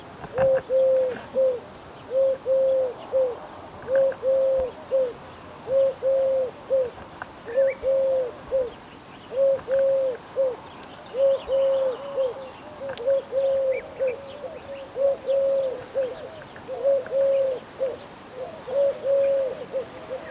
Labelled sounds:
Eurasian Collared Dove (Streptopelia decaocto)
- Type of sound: song
- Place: Eilot bassin, HaArava Region, Be'er Sheva, South District, Israel
- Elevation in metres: 20
- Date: 2016-04-11 16:07